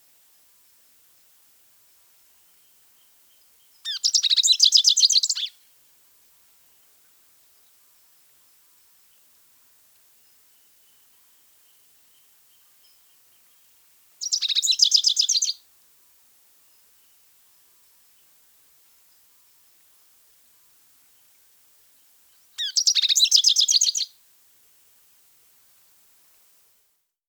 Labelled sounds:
Rufous-crowned Sparrow (Aimophila ruficeps)
- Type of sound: song